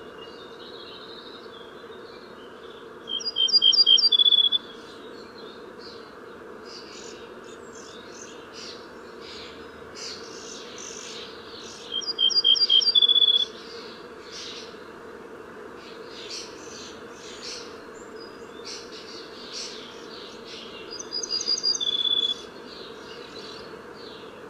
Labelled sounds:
Ortolan Bunting (Emberiza hortulana)
- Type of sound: song